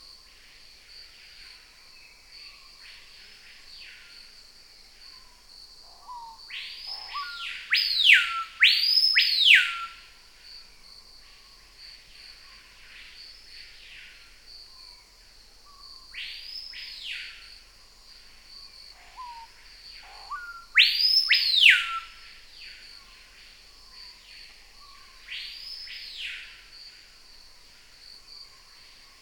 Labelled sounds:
Screaming Piha (Lipaugus vociferans)
- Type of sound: song